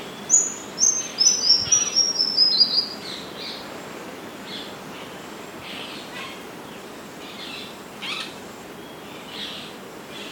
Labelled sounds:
Mariana Fruit Dove (Ptilinopus roseicapilla)
- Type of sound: song